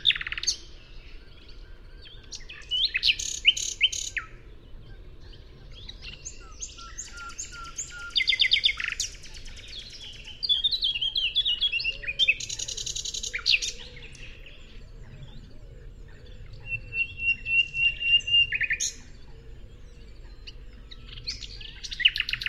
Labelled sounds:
Common Nightingale (Luscinia megarhynchos)
- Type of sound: song